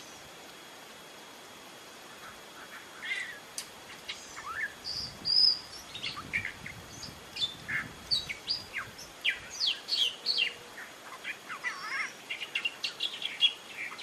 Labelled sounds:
Long-tailed Mockingbird (Mimus longicaudatus)